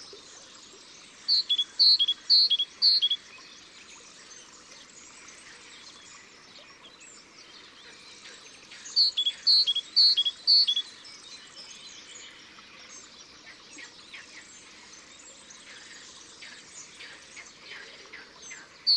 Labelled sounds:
Great Tit (Parus major)
- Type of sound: song